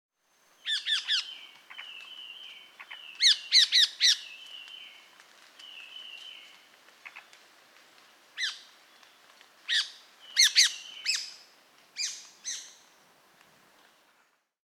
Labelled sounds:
Carmiol's Tanager (Chlorothraupis carmioli)
- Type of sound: call
- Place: Cerro Azul area, Panama
- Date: 2015-02-23 7:00